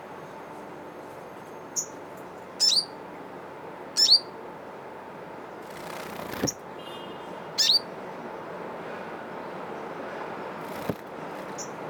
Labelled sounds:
Olive-backed Sunbird (Cinnyris jugularis)
- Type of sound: call
- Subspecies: ornatus
- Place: West Coast Area, Singapore
- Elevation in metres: 10
- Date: 2018-02-10 15:30
- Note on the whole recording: Female. These calls were recorded while she was collecting nesting material. At around 0:11, she flies off to her nest (while making the one note call that gets softer), and returns at 0:30-0:33. At 0:38, she flies off again and returns at 0:54-0:56. The flight call of the first and second return seems to be different (the ascending "tui" at 0:57 is not part of the flight call)